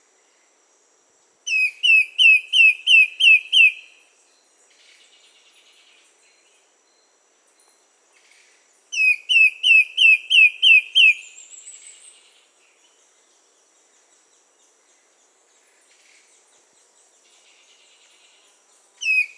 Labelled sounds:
Sooty Antbird (Percnostola fortis)
- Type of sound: song
- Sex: male
- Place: Reserva Natural La Isla Escondida, Orito, Putumayo, Colombia
- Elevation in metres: 850
- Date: 2018-12-31 10:00